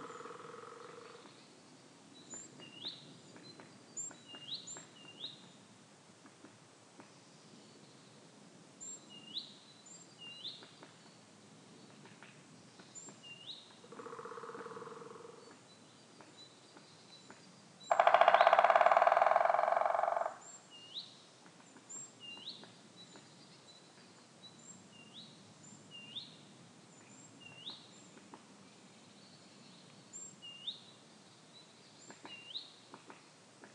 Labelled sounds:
White-backed Woodpecker (Dendrocopos leucotos)
- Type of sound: drumming